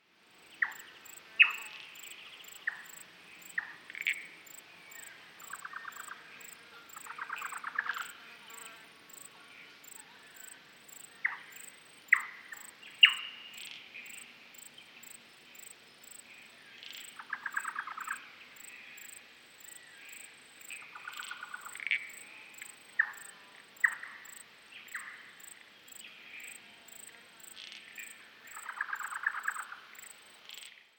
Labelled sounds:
White-eared Honeyeater (Nesoptilotis leucotis)
- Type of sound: call, song
- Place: Kanangra, New South Wales, Australia
- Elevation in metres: 1300
- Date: 2013-06-12 09:30